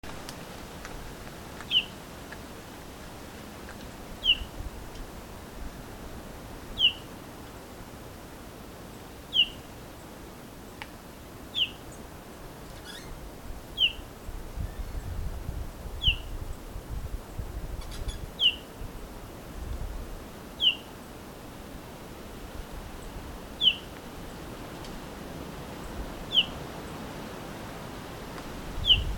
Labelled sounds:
Slaty-crowned Antpitta (Grallaricula nana)
- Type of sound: call
- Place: Sonsón, Antioquia, Colombia
- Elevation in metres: 2800
- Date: 2014-07-25 07:30